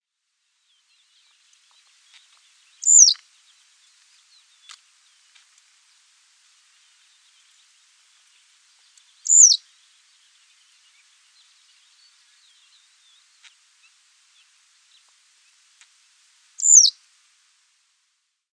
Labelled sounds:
Western Yellow Wagtail (Motacilla flava)
- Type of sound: call
- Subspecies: feldegg
- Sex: male
- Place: Karaulbazar District, Bukhara Province, Uzbekistan
- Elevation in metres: 260
- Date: 2015-05-23 10:00